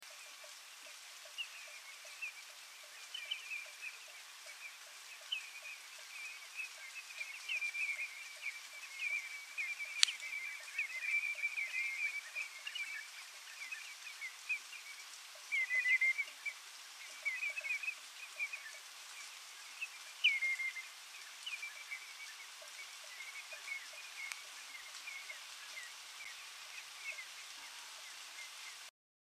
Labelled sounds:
Common Redshank (Tringa totanus)
- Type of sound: nocturnal flight call
- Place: Arrondissement d'Oloron-Sainte-Marie (near Larrau), Pyrénées-Atlantiques, Nouvelle-Aquitaine, France
- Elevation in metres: 1300
- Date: 2021-08-04 01:00
- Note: A group of nocturnal migrants mixing usual tududut calls with short social calls